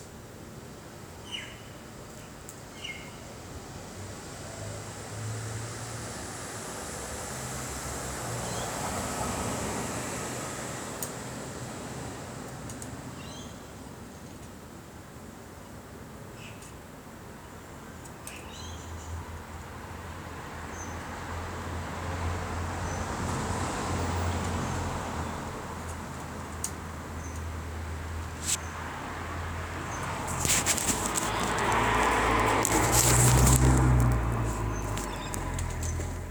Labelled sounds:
Australian White Ibis (Threskiornis molucca)
- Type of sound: call